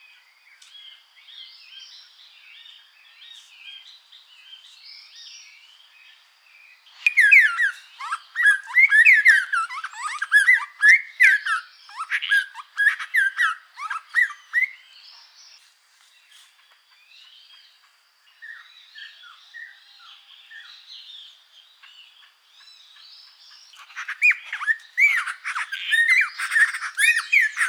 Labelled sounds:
Rufous-backed Wren (Campylorhynchus capistratus)